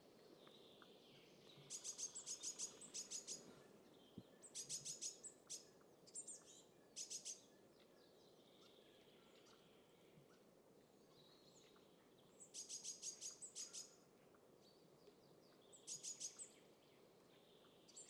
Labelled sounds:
Lesser Spotted Woodpecker (Dryobates minor)
- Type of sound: drumming